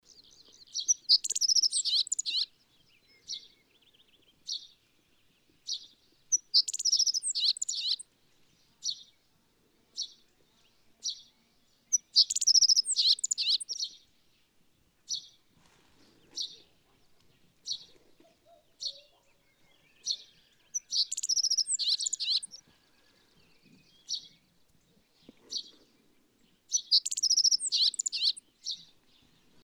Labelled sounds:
Brown Accentor (Prunella fulvescens)
- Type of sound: song
- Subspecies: dahurica
- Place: Erdenesant, Mongolia
- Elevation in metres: 1430
- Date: 2013-05-23 06:12